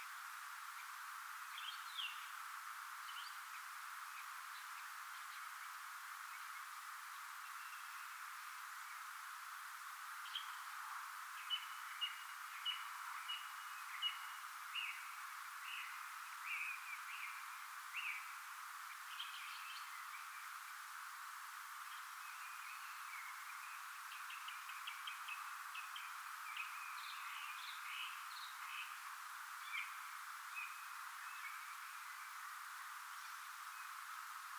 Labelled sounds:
Song Thrush (Turdus philomelos)
- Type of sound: song